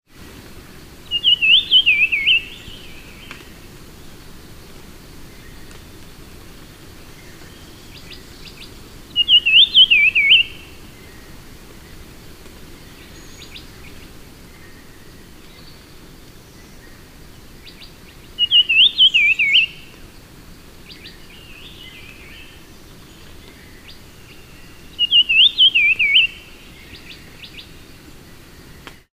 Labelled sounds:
Brown-cheeked Fulvetta (Alcippe poioicephala)
- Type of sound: song
- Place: Paya Wa northeast transect, Alaungdaw Kathapa National Park, Myanmar
- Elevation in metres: 410
- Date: 2006-09-09 07:33
- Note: Two individuals, one close and one far